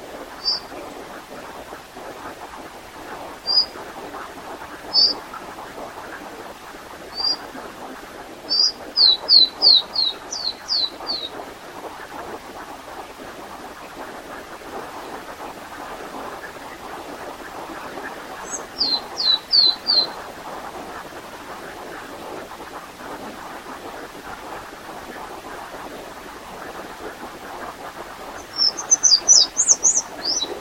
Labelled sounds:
Semicollared Flycatcher (Ficedula semitorquata)